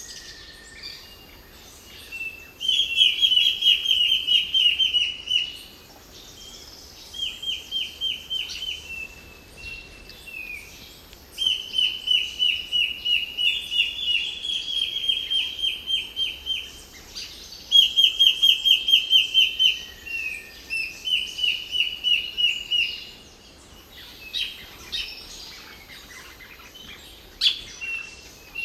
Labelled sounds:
Zeledon's Antbird (Percnostola zeledoni)